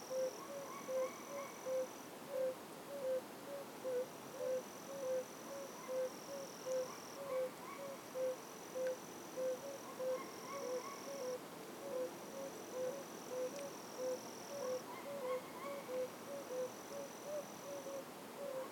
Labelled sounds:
Tawny Owl (Strix aluco)
- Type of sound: alarm call